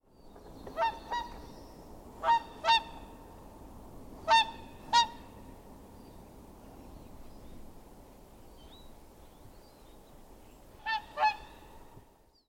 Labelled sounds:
Whooper Swan (Cygnus cygnus)
- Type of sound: flight call
- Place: Haaslava Parish, Tartumaa, Estonia
- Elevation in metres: 70
- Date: 2017-03-24 07:00